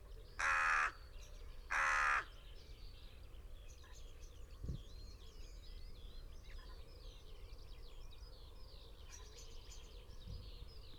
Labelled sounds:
Carrion Crow (Corvus corone)
- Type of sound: call
- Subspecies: corone
- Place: Ryedale District (near Helperthorpe), North Yorkshire, England, United Kingdom
- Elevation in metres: 90
- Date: 2018-03-11 06:18